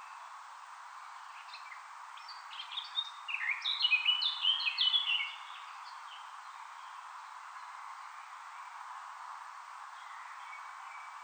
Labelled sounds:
Eurasian Blackcap (Sylvia atricapilla)
- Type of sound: song